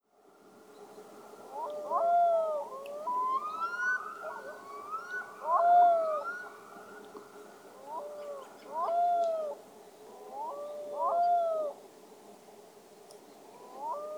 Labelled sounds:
Black-throated Loon (Gavia arctica)
- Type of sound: call, song
- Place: Bäcksjön, Umeå, Västerbottens län, Sweden
- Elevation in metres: 70
- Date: 2017-08-19 09:30
- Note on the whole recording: A party of six adult loons interacting